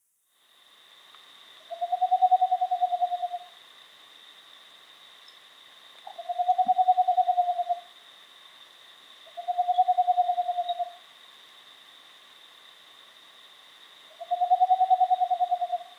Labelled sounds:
Boreal Owl (Aegolius funereus)
- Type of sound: call, song
- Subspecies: richardsoni
- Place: State Forest State Park, Jackson County, Colorado, United States
- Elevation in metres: 2800
- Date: 2018-03-26 05:30